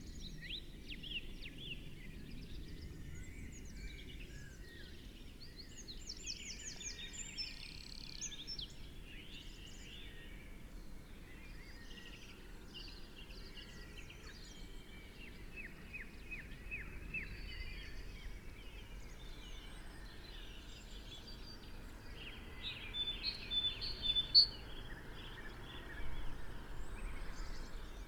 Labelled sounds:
Great Tit (Parus major)
- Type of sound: song